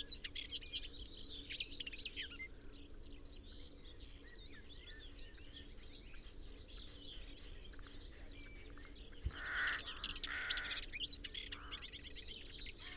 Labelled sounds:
Lesser Whitethroat (Curruca curruca)
- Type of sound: song